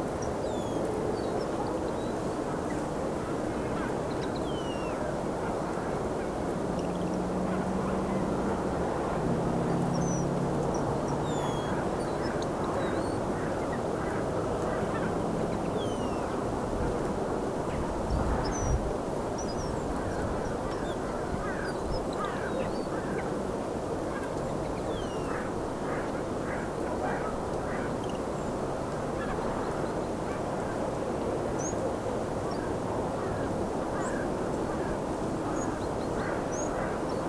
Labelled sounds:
Hawfinch (Coccothraustes coccothraustes)
- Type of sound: quiet song